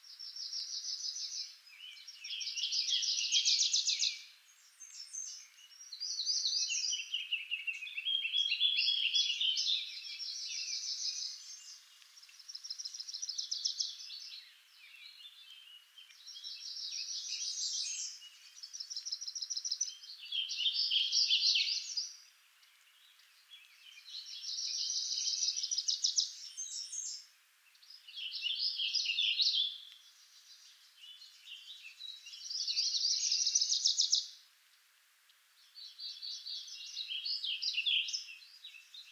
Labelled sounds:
Wilson's Warbler (Cardellina pusilla)
- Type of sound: song